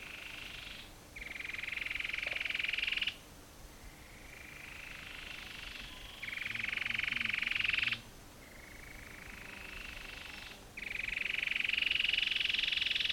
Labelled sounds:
Cherrie's Antwren (Myrmotherula cherriei)